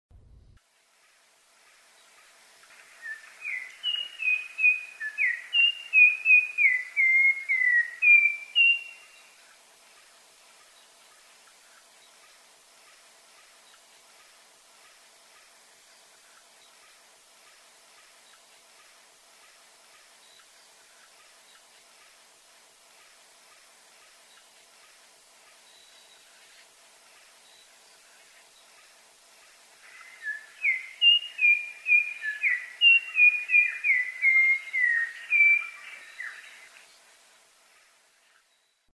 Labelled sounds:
Altamira Oriole (Icterus gularis)
- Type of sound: song
- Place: Managua, Nicaragua
- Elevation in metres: 0